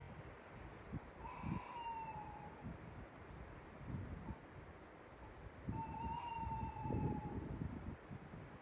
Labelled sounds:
Tawny Owl (Strix aluco)
- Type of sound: song
- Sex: male
- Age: adult
- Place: Uppsala, Uppsala, Uppsala län, Sweden
- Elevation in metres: 40
- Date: 2022-01-13 01:26